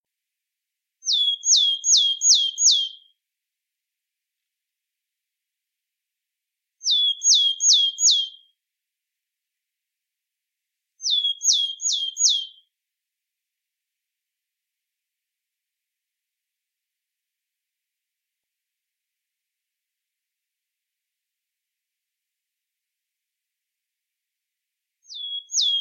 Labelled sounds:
Willow Tit (Poecile montanus)
- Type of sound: song
- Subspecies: rhenanus
- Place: Grünenbergpass, Bern, Switzerland
- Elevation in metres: 1600
- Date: 2017-04-24 11:05
- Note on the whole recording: same ind as XC371133. This is one of currently only three known contact zones between "rhenanus"- Willow Tit and "montanus"- Willow Tit in Switzerland. Normally, "rhenanus" and "montanus" are quite clearly segregated by habitat and elevation. At this location however, "rhenanus" seems to be the dominant species in the habitat of "montanus"